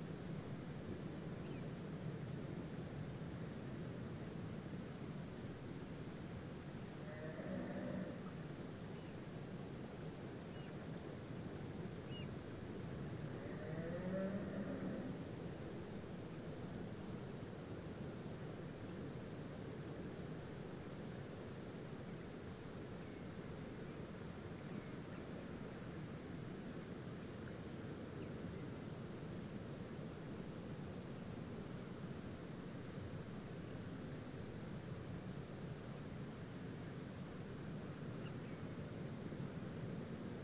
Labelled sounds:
Redwing (Turdus iliacus)
- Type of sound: nocturnal flight call